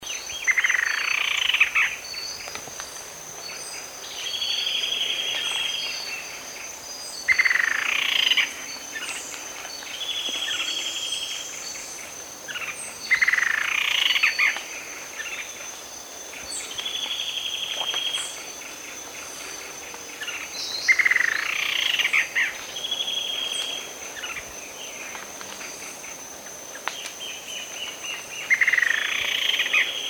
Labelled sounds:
Rusty-winged Antwren (Herpsilochmus frater)
- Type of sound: song
- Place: Flexeiras, AL. Near telecom tower, Brazil
- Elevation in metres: 300
- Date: 1998-03-21 06:14
- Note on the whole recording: humid forest. The taxonomic status and name of this population is uncertain. See discussion on XC123267